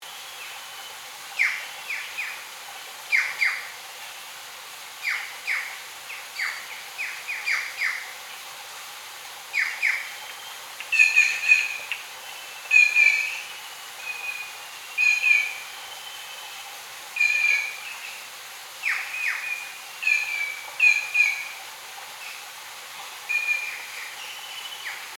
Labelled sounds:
Black-chested Jay (Cyanocorax affinis)
- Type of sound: call
- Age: adult
- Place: RNA El Dorado, Sierra de Santa Marta, Magdalena, Colombia
- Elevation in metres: 2000
- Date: 2023-08-15 07:30
- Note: About 25m away in cloud forest